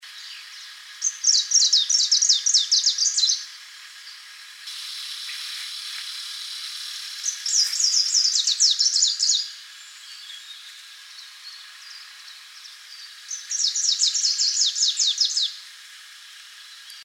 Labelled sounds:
Greenish Warbler (Phylloscopus trochiloides)
- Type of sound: song
- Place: Hel, Powiat pucki, Pomorskie, Poland
- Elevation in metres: 0
- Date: 2020-06-04 05:55
- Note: nagranie jednego z dwóch śpiewających ptaków